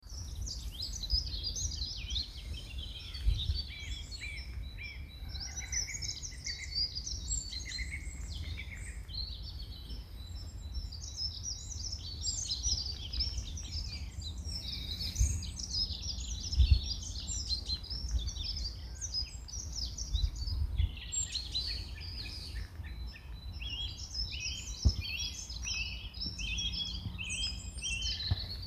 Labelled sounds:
Dunnock (Prunella modularis)
- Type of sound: song
- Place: Uckermark (near Göritz), Brandenburg, Germany
- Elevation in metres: 70
- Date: 2021-03-23 06:30